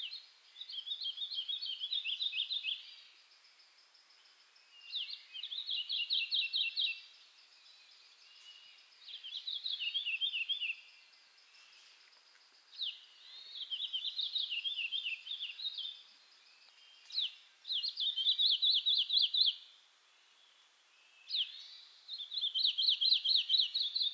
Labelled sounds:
Painted Whitestart (Myioborus pictus)
- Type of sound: dawn song